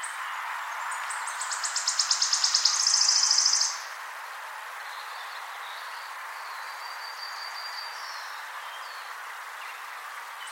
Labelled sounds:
Wood Warbler (Phylloscopus sibilatrix)